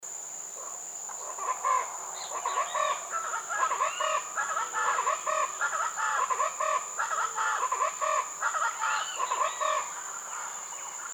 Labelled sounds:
Rufous-vented Chachalaca (Ortalis ruficauda)
- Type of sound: song
- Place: Finca Campo Alegre, Arauca, Colombia
- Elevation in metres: 120
- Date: 2022-11-07 07:20